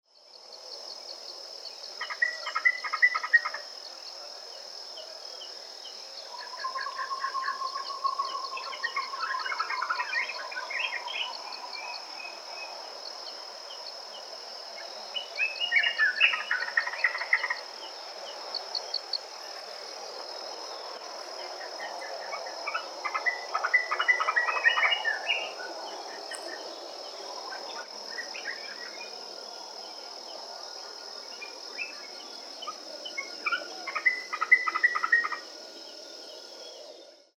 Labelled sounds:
Western Nicator (Nicator chloris)
- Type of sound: call
- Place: Sempaya, Semuliki National Park, Bundibugyo, Western Region, Uganda
- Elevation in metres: 700
- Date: 2015-03-07 06:25
- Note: Same individual featured in XC268767. Habitat: secondary evergreen forest, field